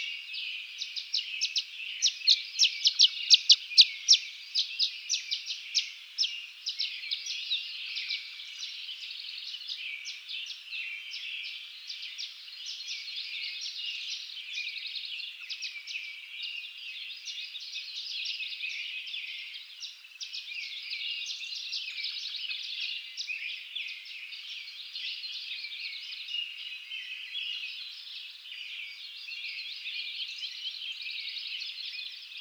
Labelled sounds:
Violet-green Swallow (Tachycineta thalassina)
- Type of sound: flight call